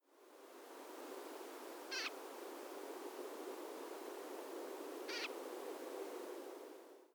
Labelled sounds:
Common Snipe (Gallinago gallinago)
- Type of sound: call, flight call
- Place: Tychy, Tychy, śląskie, Poland
- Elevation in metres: 240
- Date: 2020-03-28 18:55
- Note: Wet meadows into the forest, high pass filter 300 Hz 48 dB, ZOOM H1n